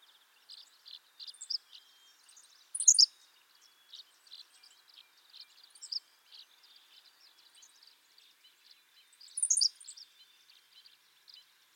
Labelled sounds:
Henslow's Sparrow (Centronyx henslowii)
- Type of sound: song